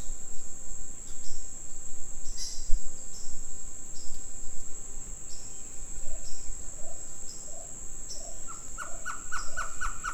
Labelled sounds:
Great Antshrike (Taraba major)
- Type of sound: song